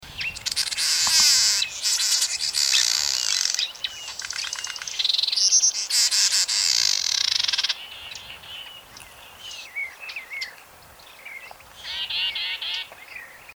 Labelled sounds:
Vitelline Masked Weaver (Ploceus vitellinus)
- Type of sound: song
- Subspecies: uluensis
- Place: Buduluk, Oromia, Ethiopia
- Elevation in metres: 1500
- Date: 2015-12-21